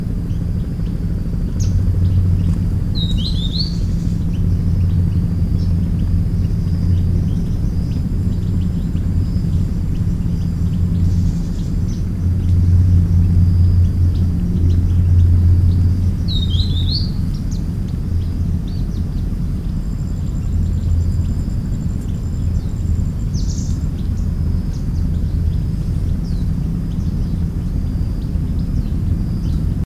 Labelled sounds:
Grey-headed Canary-flycatcher (Culicicapa ceylonensis)
- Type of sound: call, song
- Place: Hà Nội, Vietnam
- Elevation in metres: 20
- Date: 2015-10-17 15:30
- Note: 2 kinds of calls + song Passage migrant birds (autumn migration)